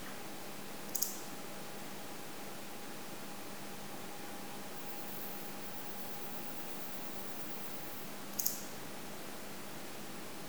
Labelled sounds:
Perez's Saddle Bush-cricke (Parasteropleurus perezii)
- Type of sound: calling song
- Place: Valencia, Playa de la Dehesas s.Valencia, Spain
- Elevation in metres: 10
- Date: 1980-09-27